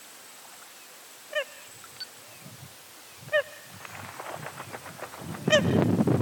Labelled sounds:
Red-knobbed Coot (Fulica cristata)
- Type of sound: call
- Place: City of Matlosana (near Klerksdorp), Southern DC, North West, South Africa
- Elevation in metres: 1400
- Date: 2021-04-05 15:30